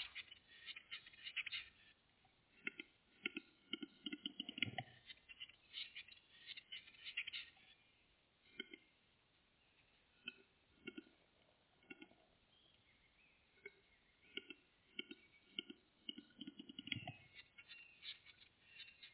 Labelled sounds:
Western Capercaillie (Tetrao urogallus)
- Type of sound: song